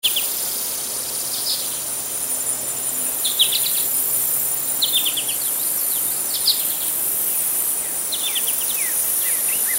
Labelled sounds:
American Goldfinch (Spinus tristis)
- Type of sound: flight call
- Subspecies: tristis
- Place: Rankin Bottoms, White Pine, Tennessee, United States
- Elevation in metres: 100
- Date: 2010-07-21